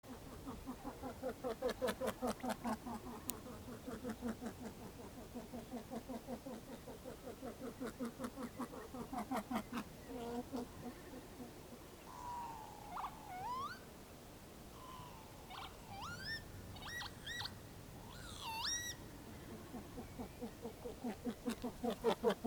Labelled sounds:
Northern Lapwing (Vanellus vanellus)
- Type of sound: flight call
- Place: Kilemarskiy Rayon, Mari El Republic, Russian Federation
- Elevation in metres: 90
- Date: 2019-04-04 16:30